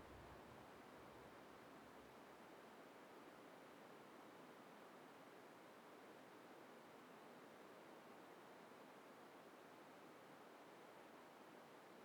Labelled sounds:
Tawny Owl (Strix aluco)
- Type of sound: begging call